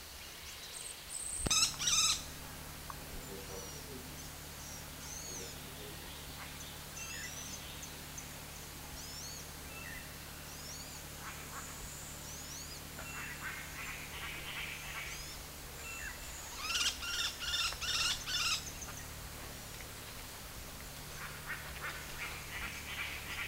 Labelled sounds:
Malagasy Kestrel (Falco newtoni)
- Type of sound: call